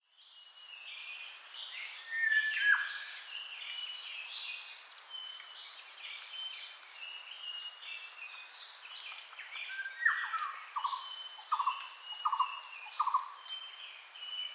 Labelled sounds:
Slender-billed Oriole (Oriolus tenuirostris)
- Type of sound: song
- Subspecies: tenuirostris
- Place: Chiang Dao Wildlife Sanctuary, Den Ya Khat substation, Chiang Dao District, Chiang Mai, Thailand
- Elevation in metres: 1100
- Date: 2022-04-12 09:00